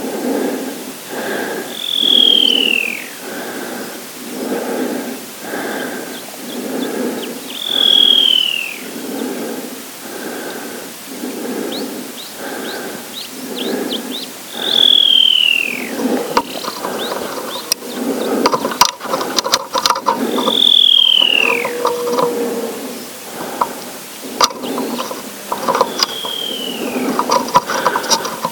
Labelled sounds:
African Rock Pipit (Anthus crenatus)
- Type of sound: call
- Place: Tiffindal pass, Rhodes, Eastern Cape, South Africa
- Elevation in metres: 2200
- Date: 2018-11-02 08:00
- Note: Bird gave trilling "wreeeuu" note. Dont vocalize the whistle (S1)